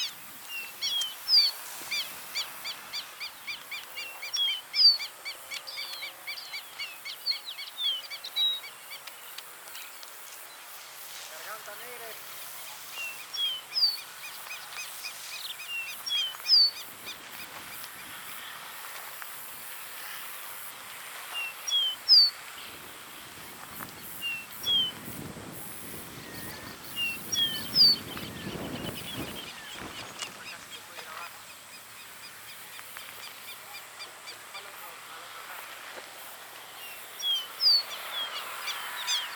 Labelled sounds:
Dark-throated Seedeater (Sporophila ruficollis)
- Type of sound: song